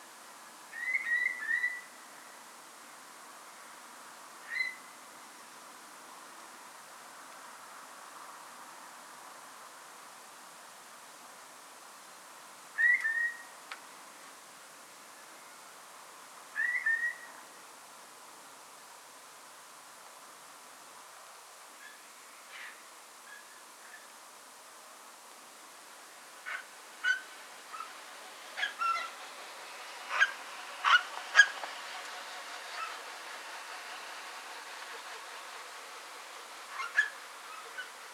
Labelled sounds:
Eurasian Curlew (Numenius arquata)